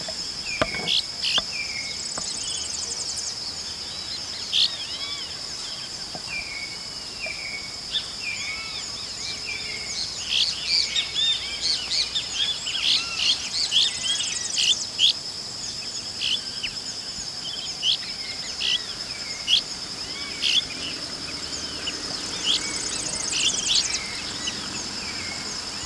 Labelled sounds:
White-winged Swallow (Tachycineta albiventer)
- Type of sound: call
- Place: Campo Mourão, Paraná, Brazil
- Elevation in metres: 650
- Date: 2015-11-05 06:30